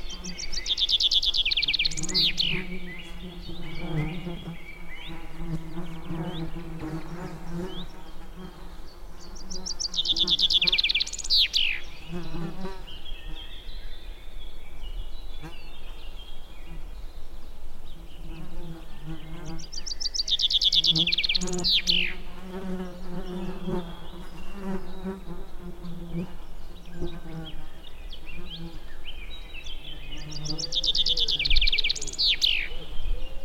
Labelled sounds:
Common Chaffinch (Fringilla coelebs)
- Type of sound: song